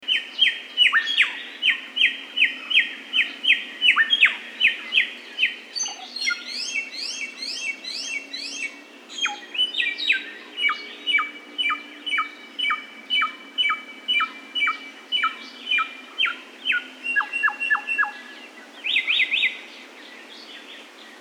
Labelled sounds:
Bare-throated Whistler (Pachycephala nudigula)
- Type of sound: song
- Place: South of Ruteng, Flores, Indonesia
- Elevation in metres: 1800
- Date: 2012-08-14 08:30
- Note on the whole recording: In good condition forest, where very vocal early but quiet later in the day